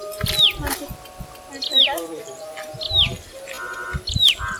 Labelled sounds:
Jungle Prinia (Prinia sylvatica)
- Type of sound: call
- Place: Sirudavur Lake, India
- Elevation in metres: 10
- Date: 2016-08-14 08:30